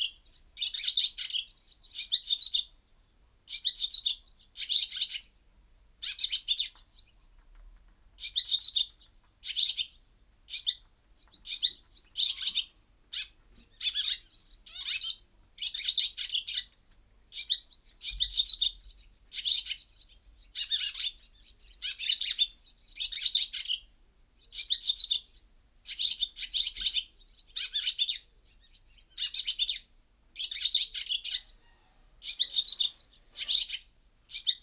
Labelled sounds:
Barn Swallow (Hirundo rustica)
- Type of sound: song